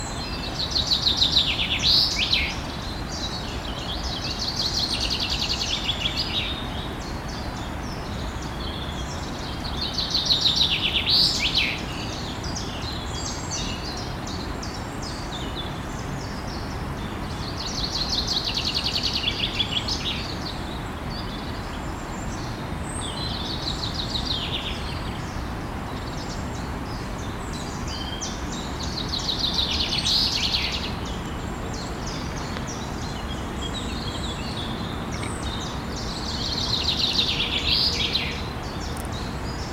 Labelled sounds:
Common Chaffinch (Fringilla coelebs)
- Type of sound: song
- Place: Vila Real, Vila Real, Portugal
- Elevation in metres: 500
- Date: 2017-02-23 09:00